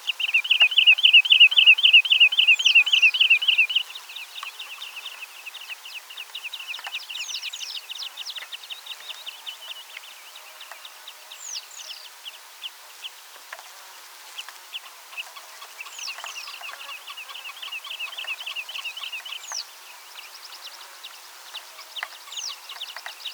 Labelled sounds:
Wood Sandpiper (Tringa glareola)
- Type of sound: song